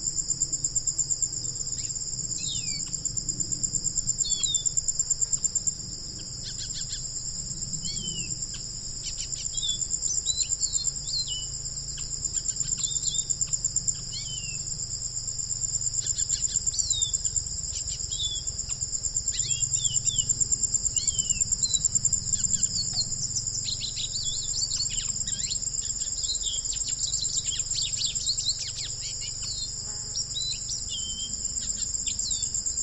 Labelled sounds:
Lesser Goldfinch (Spinus psaltria)
- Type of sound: song